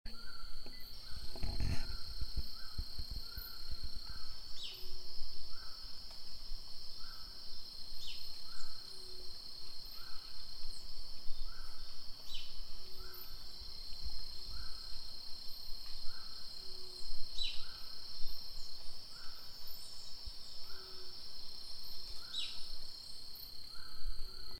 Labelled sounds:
Highland Tinamou (Nothocercus bonapartei)
- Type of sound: call
- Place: San Vicente de Chucurí, Santander, Colombia
- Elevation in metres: 1600
- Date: 2015-01-23 07:00